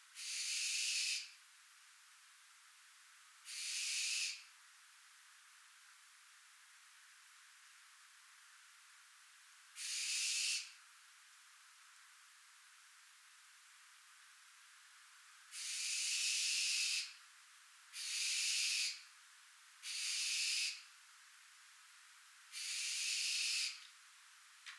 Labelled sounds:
Western Barn Owl (Tyto alba)